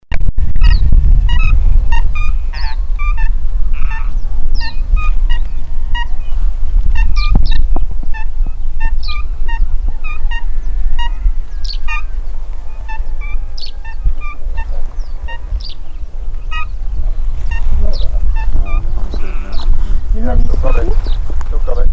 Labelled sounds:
Temminck's Courser (Cursorius temminckii)
- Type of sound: call, flight call
- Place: Liben Plain, Negele, Ethiopia
- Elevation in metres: 1600
- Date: 2012-11-22 08:36
- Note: Two flying birds from a group of five